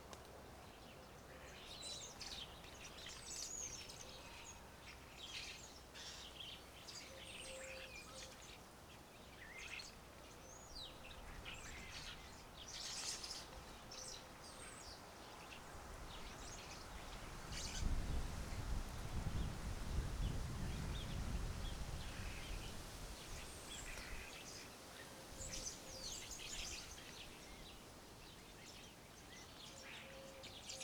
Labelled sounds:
Common Starling (Sturnus vulgaris)
- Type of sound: call